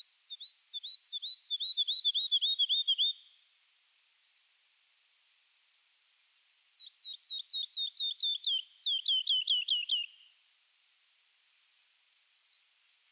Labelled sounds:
Woodlark (Lullula arborea)